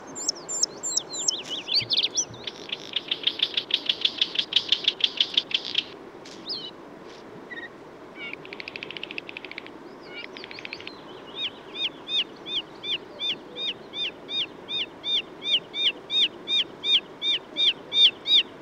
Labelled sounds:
Bluethroat (Luscinia svecica)
- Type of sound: song
- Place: Between Nordsätern and Storådörren, Berg, Jämtland County, Sweden
- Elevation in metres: 800
- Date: 2012-06-08 15:00